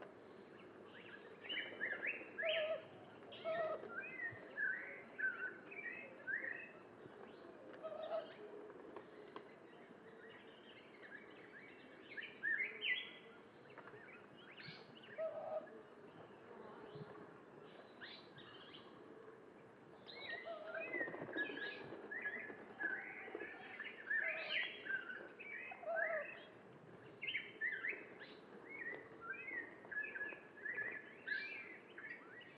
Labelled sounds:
White-winged Dove (Zenaida asiatica)
- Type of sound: interaction wheeze